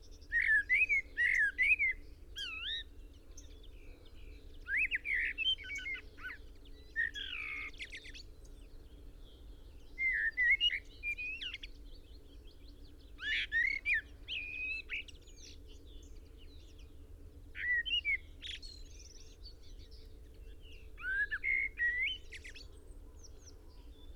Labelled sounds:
Common Blackbird (Turdus merula)
- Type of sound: song